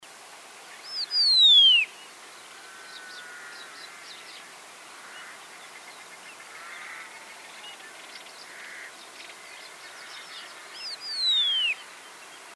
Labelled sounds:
Cape Long-billed Lark (Certhilauda curvirostris)
- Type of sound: call
- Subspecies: curvirostris
- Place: Stompneus Bay Rd, West Coast DC, Western Cape, South Africa
- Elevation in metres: 10
- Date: 2019-10-21 07:12